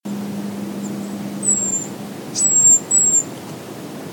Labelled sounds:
Eurasian Blue Tit (Cyanistes caeruleus)
- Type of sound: alarm call
- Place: Augsburg, Siebentischwald, (Maglaue), Germany
- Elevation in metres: 500
- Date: 2012-11-15
- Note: "zii call" -- In mixed forest -- sound was trapped habi: 'westNSH 1'